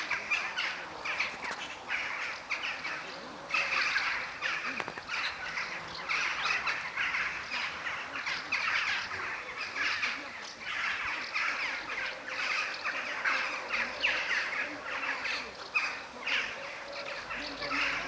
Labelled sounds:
Western Jackdaw (Coloeus monedula)
- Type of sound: call
- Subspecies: soemmerringii
- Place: Dumlupınar Mahallesi, Nilüfer, Bursa, Turkey
- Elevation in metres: 160
- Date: 2016-06-10 20:00
- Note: Natural vocalizations of several dozen birds at a nighttime roost Recorded using Nokia Lumia 635 with Audio Recorder HiFi app; edited with Audacity: high-pass filter and volume amplification